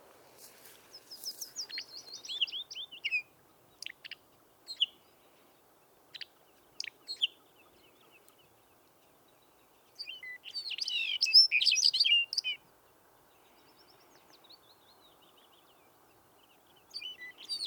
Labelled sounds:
Lapland Longspur (Calcarius lapponicus)
- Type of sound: song
- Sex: male
- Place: Folldal, Hedmark, Norway
- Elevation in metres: 900
- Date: 2023-06-03 12:54